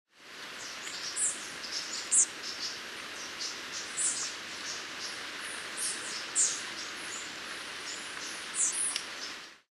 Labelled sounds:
Silver-throated Tanager (Tangara icterocephala)
- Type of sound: call
- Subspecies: oresbia
- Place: Altos del Maria area, Panama
- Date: 2015-02-26 16:00